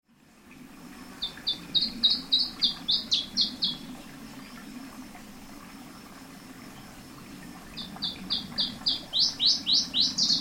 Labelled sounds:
Iberian Chiffchaff (Phylloscopus ibericus)
- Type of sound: song
- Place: Brañas de Xestoso, Silleda, Pontevedra, Galicia, Spain
- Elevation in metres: 700
- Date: 2021-05-02 13:30